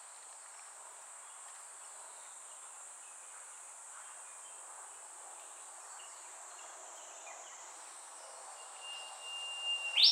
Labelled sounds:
Brown-flanked Bush Warbler (Horornis fortipes)
- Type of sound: song